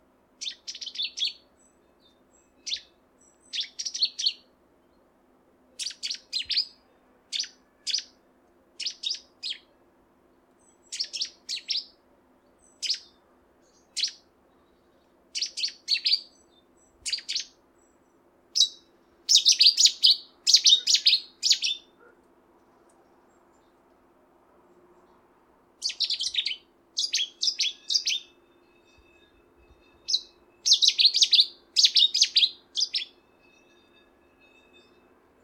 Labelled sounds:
Cetti's Warbler (Cettia cetti)
- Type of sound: song
- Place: Marmirolo, Provincia di Verona, Lombardia, Italy
- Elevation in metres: 50
- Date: 2021-09-23 08:00
- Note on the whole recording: The individual moved into the low vegetation, continuing to sing. The recording is only a fragment of the continuous 3-4 minutes of singing